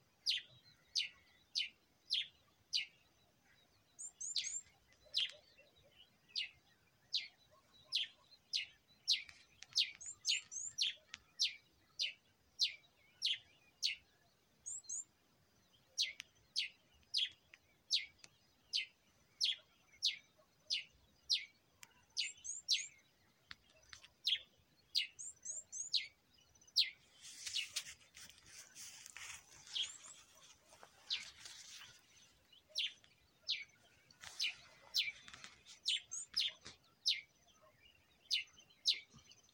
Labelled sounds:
Northern Grey-headed Sparrow (Passer griseus)